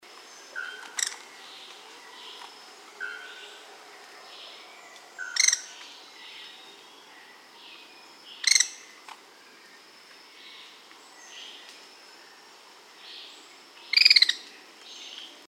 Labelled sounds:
Eye-ringed Tody-Tyrant (Hemitriccus orbitatus)
- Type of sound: song
- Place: Serra da Cantareira, Guarulhos, Sao Paulo state, Brazil
- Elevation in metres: 950
- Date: 2000-10-21 10:06